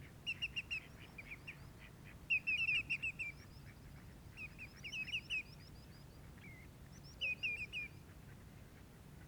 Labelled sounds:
Common Greenshank (Tringa nebularia)
- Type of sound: call
- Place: Gmina Rydzyna (near Dąbcze), leszczyński, wielkopolskie, Poland
- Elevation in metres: 90
- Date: 2019-08-27 04:20
- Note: Nocturnal recording at small water reservoir (40 ha), close to small city. Recorder Zoom H1